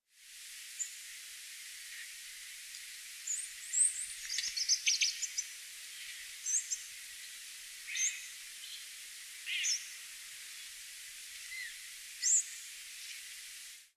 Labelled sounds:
Rusty-bellied Brushfinch (Atlapetes nationi)
- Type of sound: call
- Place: Santa Eulalia Valley, Lima, Peru
- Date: 2008-08-10 06:30
- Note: ID certainty 100%. (Archiv. tape 539 side A track 123 seq. A)